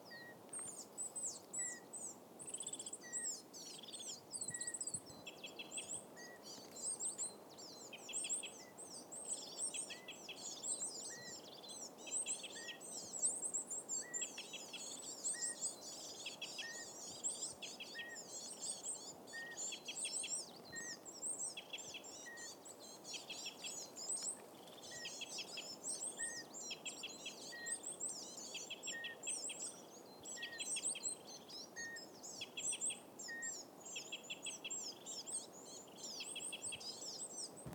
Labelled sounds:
Eurasian Pygmy Owl (Glaucidium passerinum)
- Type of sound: song